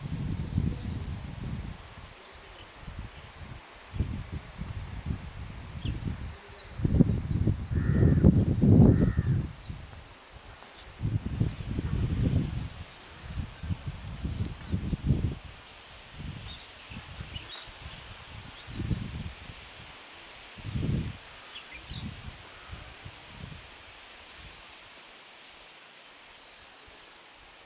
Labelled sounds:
Small Minivet (Pericrocotus cinnamomeus)
- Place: Bangalore, India
- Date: 2012-08-03
- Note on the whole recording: Continuing 1-noted call between 6,000-8,000Hz